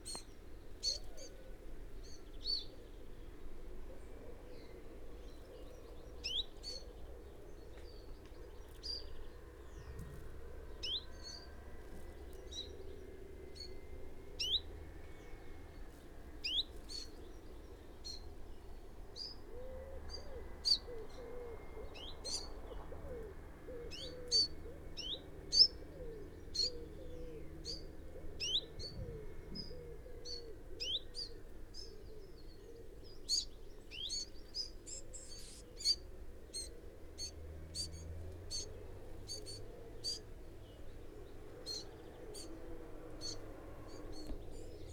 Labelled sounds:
Common Chiffchaff (Phylloscopus collybita)
- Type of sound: call
- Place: Ryedale District (near Helperthorpe), North Yorkshire, England, United Kingdom
- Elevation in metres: 80
- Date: 2016-08-03 06:03